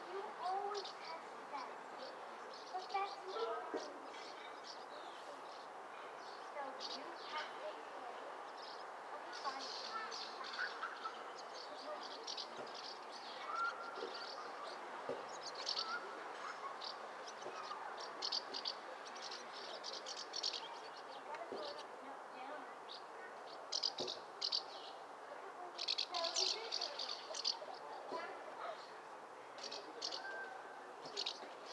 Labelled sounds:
Common House Martin (Delichon urbicum)
- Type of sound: flight call